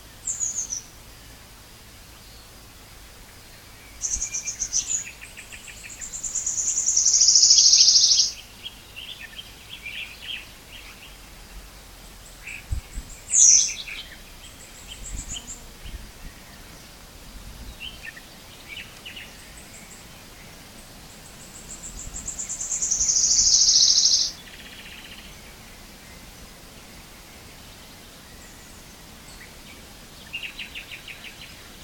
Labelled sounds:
Wood Warbler (Phylloscopus sibilatrix)
- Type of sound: song